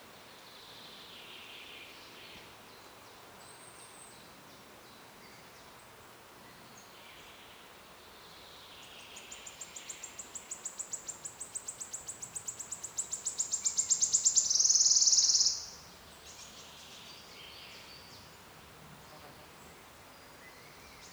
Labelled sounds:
Wood Warbler (Phylloscopus sibilatrix)
- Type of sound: song